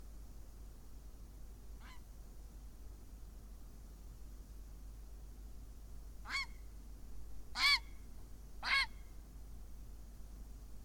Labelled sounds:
Grey Heron (Ardea cinerea)
- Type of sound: call, flight call, nocturnal flight call
- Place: Filey, North Yorkshire, United Kingdom
- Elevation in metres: 50
- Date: 2020-11-08 01:50